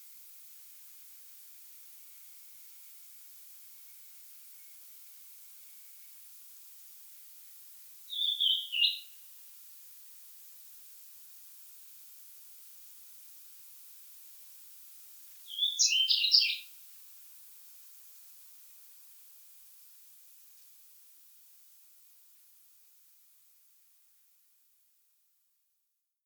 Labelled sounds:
European Robin (Erithacus rubecula)
- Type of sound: song